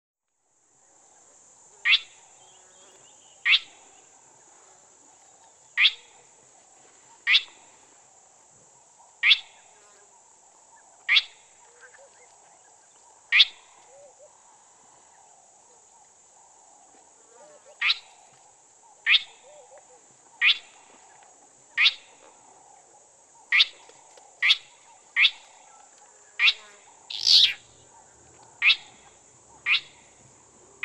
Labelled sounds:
White-tailed Shrike (Lanioturdus torquatus)
- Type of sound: call
- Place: Omaruru area west, Namibia
- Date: 2016-11-11 8:00